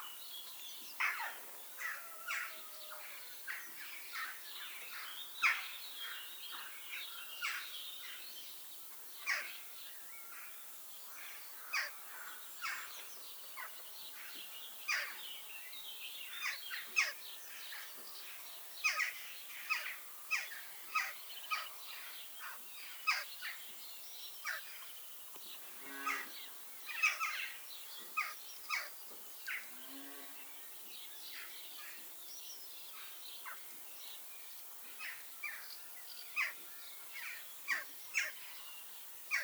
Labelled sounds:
Western Jackdaw (Coloeus monedula)